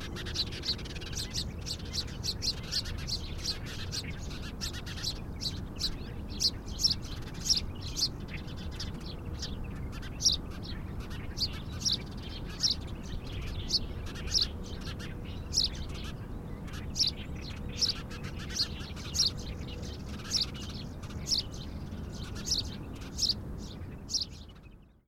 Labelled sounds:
House Sparrow (Passer domesticus)